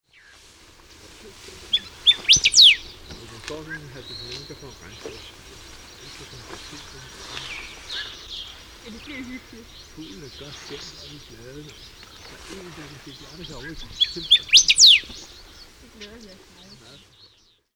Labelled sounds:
Collared Warbling Finch (Poospiza hispaniolensis)
- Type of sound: song
- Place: Guayas: 3 km E Punta Blanca, Ecuador
- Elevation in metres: 50
- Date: 1992-08-26